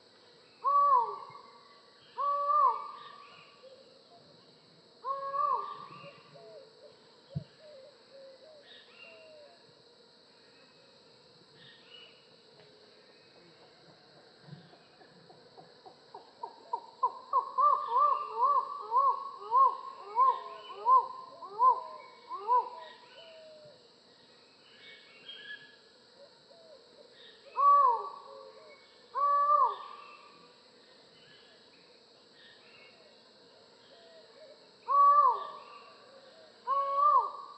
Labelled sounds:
Collared Forest Falcon (Micrastur semitorquatus)
- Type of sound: call